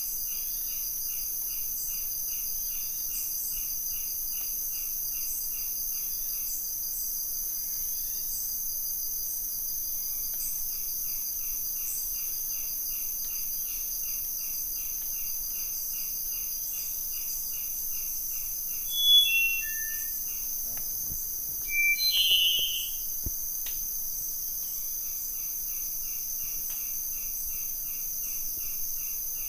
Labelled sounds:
Varied Solitaire (Myadestes coloratus)
- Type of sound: song